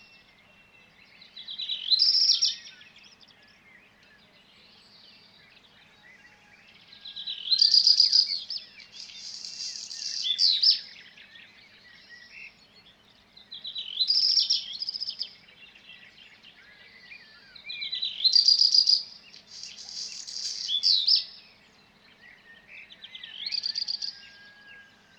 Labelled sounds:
Black Redstart (Phoenicurus ochruros)
- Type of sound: song